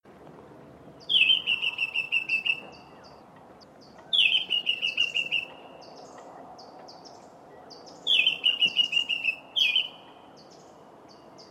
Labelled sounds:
White-browed Scrub Robin (Cercotrichas leucophrys)
- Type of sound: song
- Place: Bizana, Transkei District, Eastern Cape, South Africa
- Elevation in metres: 300
- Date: 2018-11-09 06:00
- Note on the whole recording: Bird seen calling from a tree along the roadside in the early morning in early summer